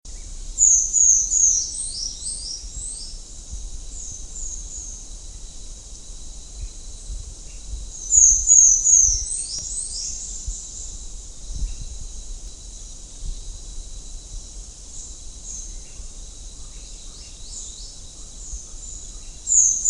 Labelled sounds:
Chestnut-headed Tanager (Thlypopsis pyrrhocoma)
- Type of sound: song
- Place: Foz Rio Monte Alegre, Chapecó, Santa Catarina, Brazil
- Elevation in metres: 500
- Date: 2010-04-17 07:30